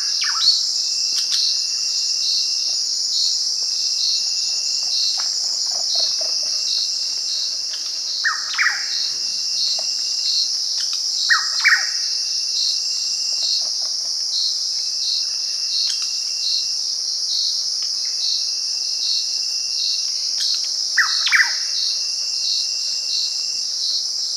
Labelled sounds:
Raja Ampat Pitohui (Pitohui cerviniventris)
- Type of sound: call